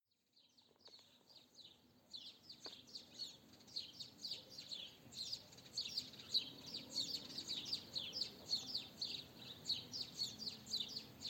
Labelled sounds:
House Sparrow (Passer domesticus)
- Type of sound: call
- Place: Cuenca Alta del Manzanares (near Soto del Real), Madrid, Comunidad de Madrid, Spain
- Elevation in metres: 950
- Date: 2020-05-06 17:09